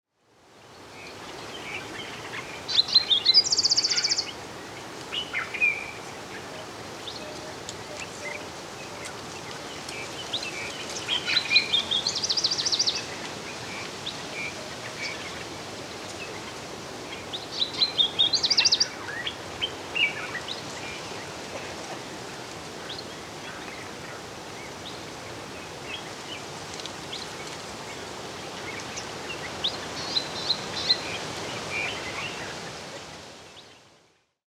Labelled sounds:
White-bellied Sunbird (Cinnyris talatala)
- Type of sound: song
- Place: Makhado Local Municipality (near Louis Trichardt), Vhembe District Municipality, Limpopo, South Africa
- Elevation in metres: 1100
- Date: 2023-09-02 07:00